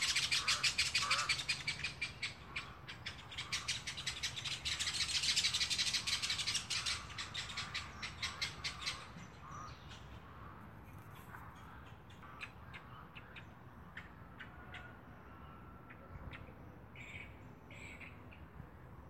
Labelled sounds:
White-headed Barbet (Lybius leucocephalus)
- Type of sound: song